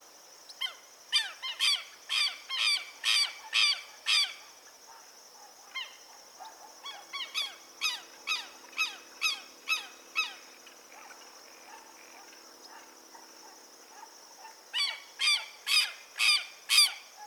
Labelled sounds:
Southern Lapwing (Vanellus chilensis)
- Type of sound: alarm call, call
- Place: Doutor Pedrinho, Doutor Pedrinho, Santa Catarina, Brazil
- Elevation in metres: 500
- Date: 2014-09-13 16:56